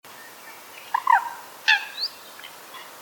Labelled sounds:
Common Moorhen (Gallinula chloropus)
- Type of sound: call
- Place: Retie, Antwerpen, Vlaanderen, Belgium
- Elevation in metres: 20
- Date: 2018-04-14 20:30